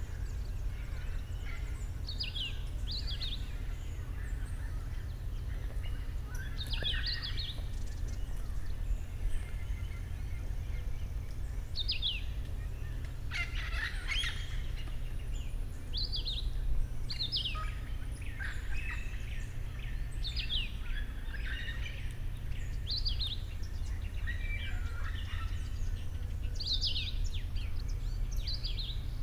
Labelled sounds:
Golden-fronted Greenlet (Pachysylvia aurantiifrons)
- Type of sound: song